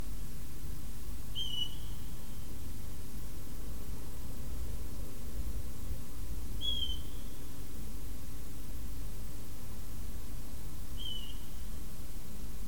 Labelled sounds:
European Golden Plover (Pluvialis apricaria)
- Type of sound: flight call, nocturnal flight call
- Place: Great Britain (near Hunmanby), North Yorkshire, England, United Kingdom
- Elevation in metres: 60
- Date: 2020-11-09 00:00